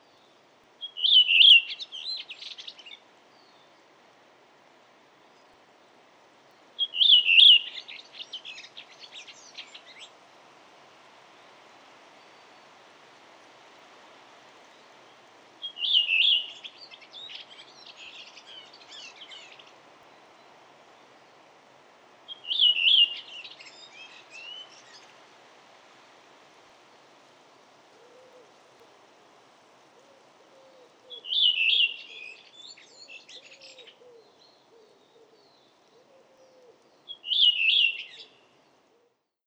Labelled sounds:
Redwing (Turdus iliacus)
- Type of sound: song
- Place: Sönnerstgrundet, Umeå, Västerbottens län, Sweden
- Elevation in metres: 0
- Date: 2021-04-21 14:00